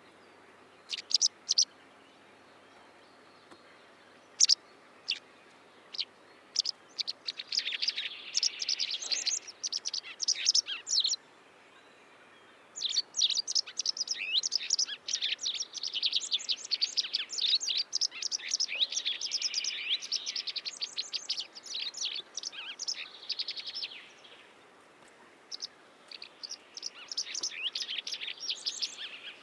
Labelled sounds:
White Wagtail (Motacilla alba)
- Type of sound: song